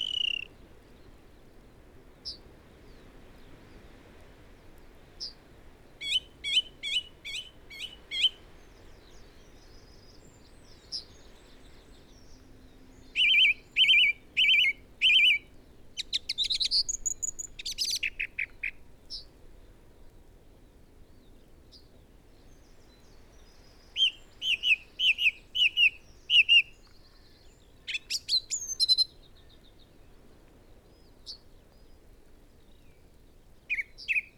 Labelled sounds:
Song Thrush (Turdus philomelos)
- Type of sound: song